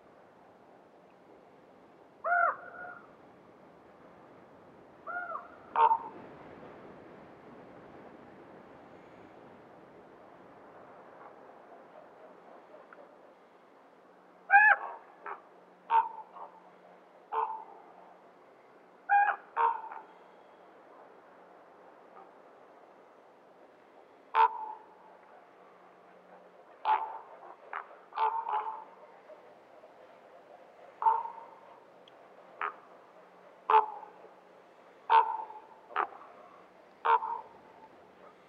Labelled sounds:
Northern Raven (Corvus corax)